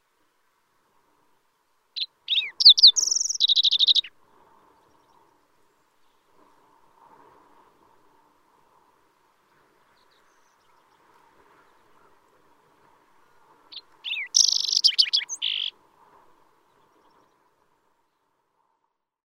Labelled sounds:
Green-tailed Towhee (Pipilo chlorurus)
- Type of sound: song